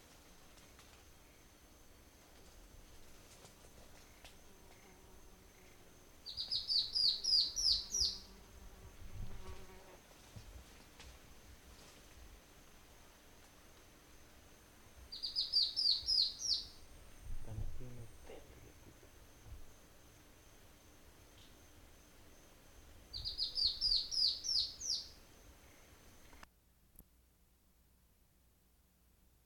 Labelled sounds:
Black-throated Antbird (Myrmophylax atrothorax)